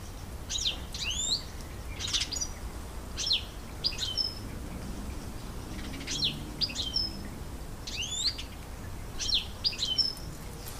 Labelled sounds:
European Goldfinch (Carduelis carduelis)
- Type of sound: call, song
- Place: Roosendaal, Roosendaal, Noord-Brabant, Netherlands
- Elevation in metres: 10
- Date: 2021-04-23 20:41